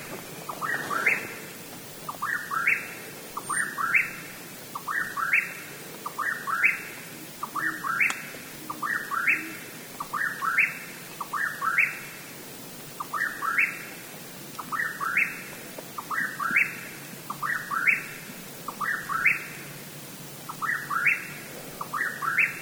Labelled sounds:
Mexican Whip-poor-will (Antrostomus arizonae)
- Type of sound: song